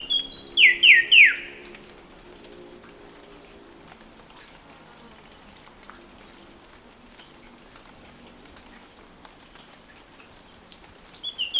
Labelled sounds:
Sumichrast's Wren (Hylorchilus sumichrasti)
- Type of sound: song
- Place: Santa María Jacatepec, Oaxaca, Mexico
- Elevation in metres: 100
- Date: 2019-01-14 13:47
- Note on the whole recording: Recorded at a range of about 8 meters in a limestone outcropping shortly after it stopped raining. Equipment: Sony PCM-M10 recorder and a Sennheiser ME67 microphone. Edits: trimmed